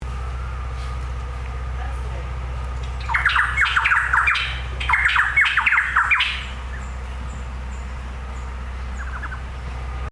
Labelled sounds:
Thrush-like Wren (Campylorhynchus turdinus)
- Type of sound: song
- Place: Pantanal Jaguar Camp, Porto Jofre, Mato Grosso, Brazil
- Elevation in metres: 110
- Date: 2017-08-20 07:00
- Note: About 25ft away foraging with its nearby partner in the tree-filled grounds of a lodge near gallery forest, near nest